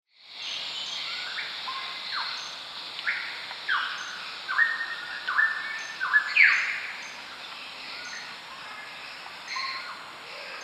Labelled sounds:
Oriole Whistler (Pachycephala orioloides)
- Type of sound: song
- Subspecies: bougainvillei
- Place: Kaitare'ei, Kunua District, Autonomous Region of Bougainville, Papua New Guinea
- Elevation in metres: 700
- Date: 2019-10-23 07:50